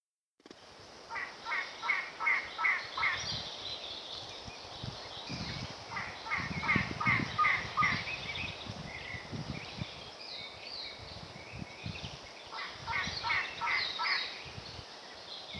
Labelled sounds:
Elegant Trogon (Trogon elegans)
- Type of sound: song
- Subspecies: ambiguus
- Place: La Alberca, Uruapan, Michoacán, Mexico
- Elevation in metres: 2100
- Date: 2017-03-20 09:30
- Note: El audio fue recortado, amplificado 10db y filtrado High pass. Tres entonaciones separadas, la segunda por 12seg y la tercera por 15seg